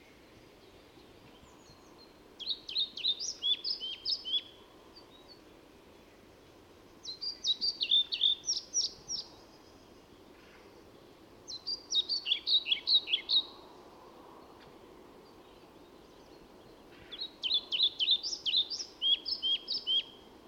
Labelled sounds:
European Pied Flycatcher (Ficedula hypoleuca)
- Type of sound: song